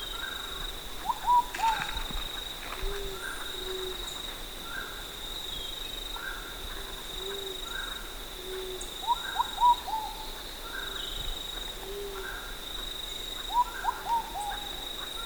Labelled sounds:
Ruddy Pigeon (Patagioenas subvinacea)
- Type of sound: song